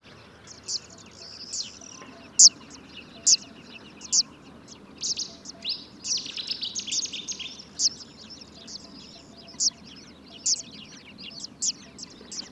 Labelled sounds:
Zitting Cisticola (Cisticola juncidis)
- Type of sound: song
- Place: PO de Arrocampo, Saucedilla, Extremadura, Spain
- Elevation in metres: 260
- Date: 2013-04-07 11:23